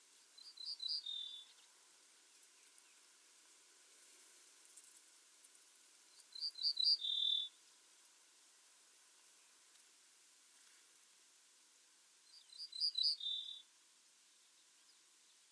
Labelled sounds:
Ortolan Bunting (Emberiza hortulana)
- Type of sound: song
- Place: Salses-le-Château, Pyrénées-Orientales, Occitanie, France
- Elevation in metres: 170
- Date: 2021-05-24 09:00